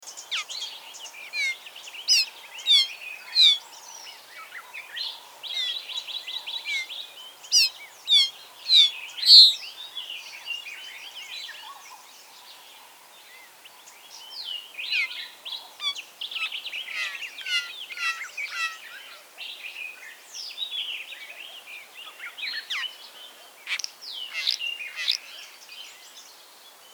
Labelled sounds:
Lesser Striped Swallow (Cecropis abyssinica)
- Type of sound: song
- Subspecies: unitatis
- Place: Mkhuze Game Reserve, Kwazulu-Natal, South Africa
- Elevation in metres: 120
- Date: 2019-11-07 06:12